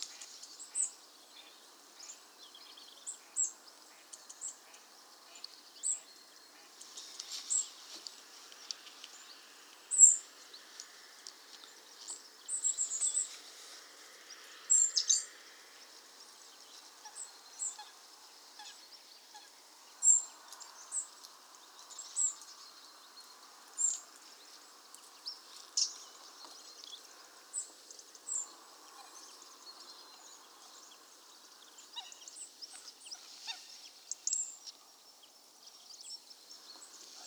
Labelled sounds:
Common Firecrest (Regulus ignicapilla)